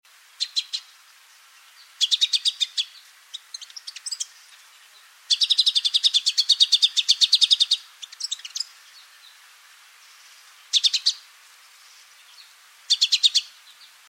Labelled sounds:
Marico Sunbird (Cinnyris mariquensis)
- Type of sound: call
- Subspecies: mariquensis
- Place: Ndumo Game Reserve, South Africa
- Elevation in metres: 40
- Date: 2010-07-05 12:09